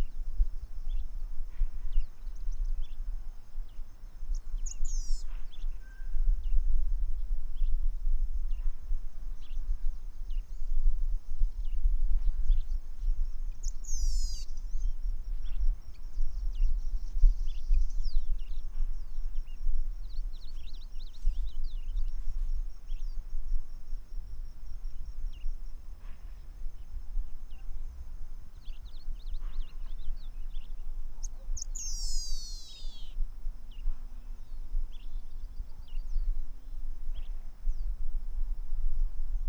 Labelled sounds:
Yellowish Pipit (Anthus lutescens)
- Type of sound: song